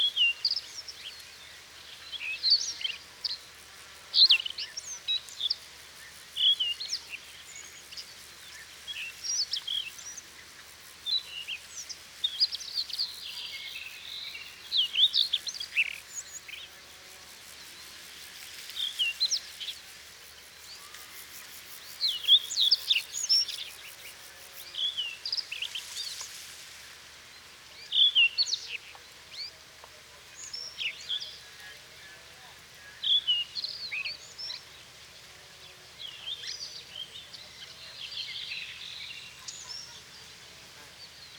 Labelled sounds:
Rufous-tailed Scrub Robin (Cercotrichas galactotes)
- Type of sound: song
- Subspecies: syriaca
- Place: Lesvos (near Kampos), Northern Aegean, Egeo, Greece
- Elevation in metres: 10
- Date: 2016-05-29 14:00